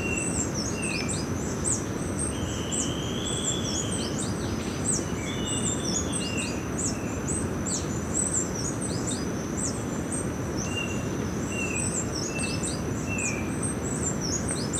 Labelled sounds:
Stripe-throated Hermit (Phaethornis striigularis)
- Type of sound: song